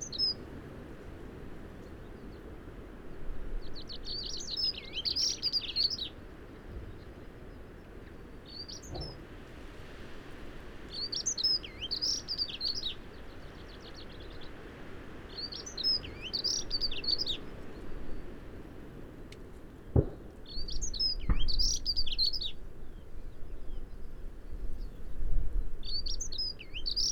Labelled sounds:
Dunnock (Prunella modularis)
- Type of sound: song